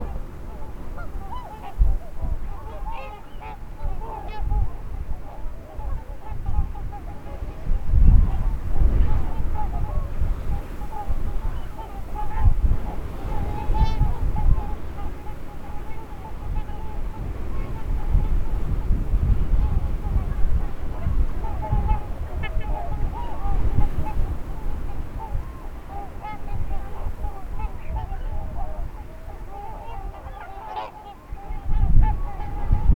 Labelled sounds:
Trumpeter Swan (Cygnus buccinator)
- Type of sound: call
- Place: Swift Dam Area, Pondera County, Montana, United States
- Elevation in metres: 1400
- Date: 2016-11-19 17:31